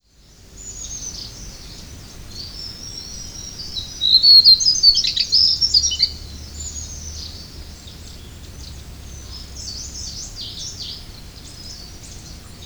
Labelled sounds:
Himalayan Shortwing (Brachypteryx cruralis)
- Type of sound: song
- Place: Ang Ka Summit Trail, Doi Inthanon National Park, Thailand
- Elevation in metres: 2600
- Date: 1991-03-19